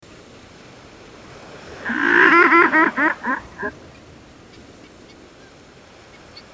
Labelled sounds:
Thick-billed Murre (Uria lomvia)
- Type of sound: call
- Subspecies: arra
- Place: Tolstoi Point, St. Paul Island, Alaska, United States
- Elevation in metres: 10
- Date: 2013-05-27 20:00
- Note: natural vocalization; calls from a single adult bird part of a large colony on a sheer, tall cliff-face. I believe this is what BNA calls the 'laugh call'